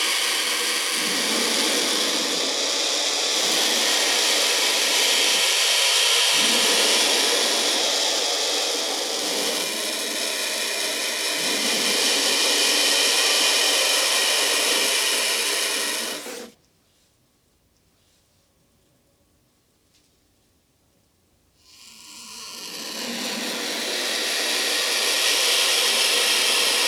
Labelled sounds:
Turkey Vulture (Cathartes aura)
- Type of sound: call